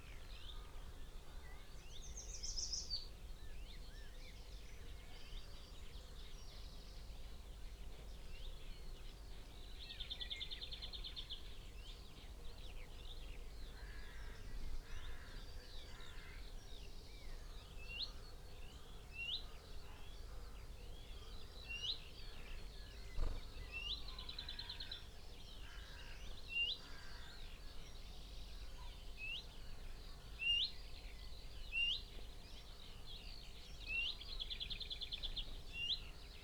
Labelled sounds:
Willow Warbler (Phylloscopus trochilus)